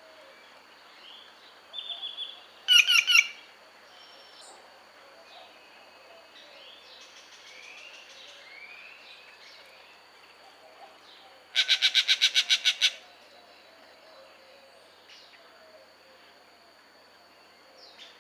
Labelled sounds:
Green Jay (Cyanocorax luxuosus)
- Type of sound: call